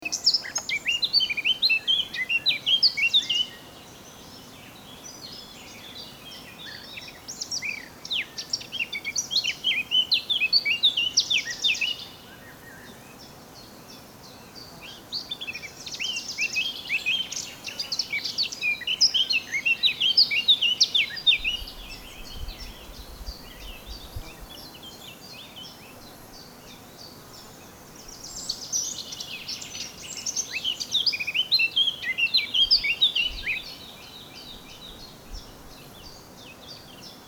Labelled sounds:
Eurasian Blackcap (Sylvia atricapilla)
- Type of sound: song
- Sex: male
- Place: Kismaros, Váci, Pest County, Hungary
- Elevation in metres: 220
- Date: 2011-06-18 12:00